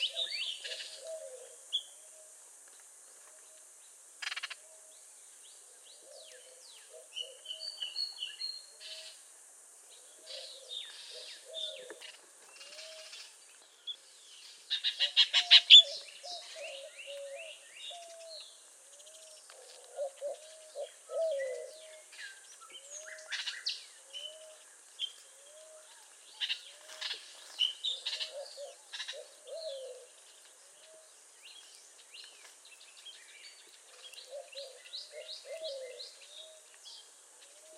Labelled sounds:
Streak-backed Oriole (Icterus pustulatus)